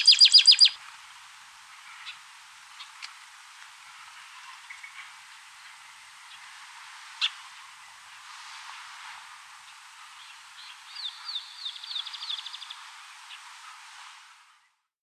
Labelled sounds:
Pale-eyed Blackbird (Agelasticus xanthophthalmus)
- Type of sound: call